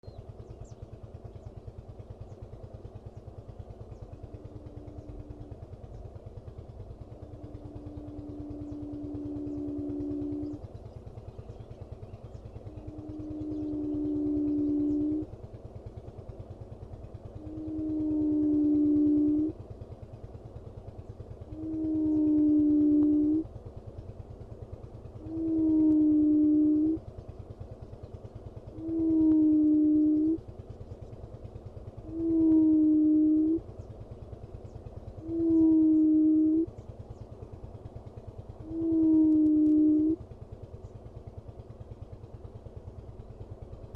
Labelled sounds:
Common Buttonquail (Turnix sylvaticus)
- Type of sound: song
- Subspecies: sylvaticus
- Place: sidi moussa-oualidia, el jadida, marruecos, Morocco
- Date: 2017-06-21